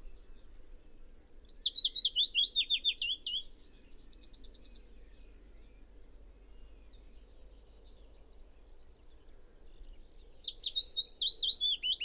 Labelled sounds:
Willow Warbler (Phylloscopus trochilus)
- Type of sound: song